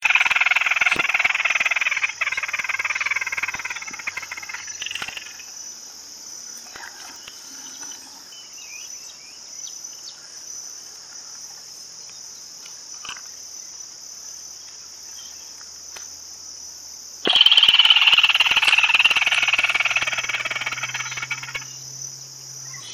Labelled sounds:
Grey-breasted Crake (Laterallus exilis)
- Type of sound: song
- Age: adult
- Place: Campestre de Goiás, Campestre de Goiás, Goiás, Brazil
- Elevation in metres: 650
- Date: 2019-12-31 6:51